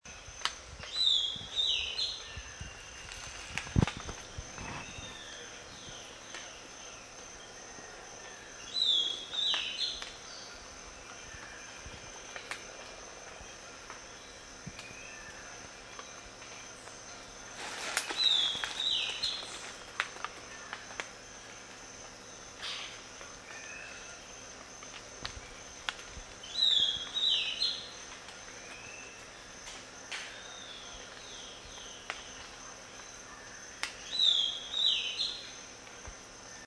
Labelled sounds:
Ringed Antpipit (Corythopis torquatus)
- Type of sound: song
- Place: Novo Progresso, state of Pará, Brazil
- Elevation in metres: 100
- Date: 2008-07-26 08:00